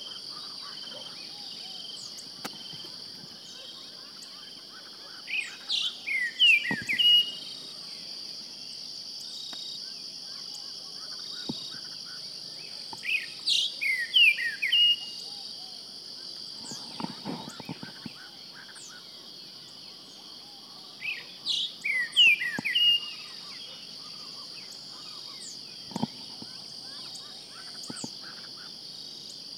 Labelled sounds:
Streaked Saltator (Saltator striatipectus)
- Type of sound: song